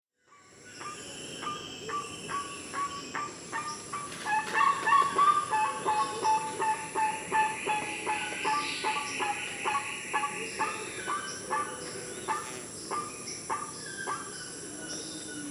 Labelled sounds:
Crested Guan (Penelope purpurascens)
- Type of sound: call
- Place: Esquinas lodge, Piedras Blancas NP, Puntarenas, Costa Rica
- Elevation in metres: 100
- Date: 2010-03-20 07:15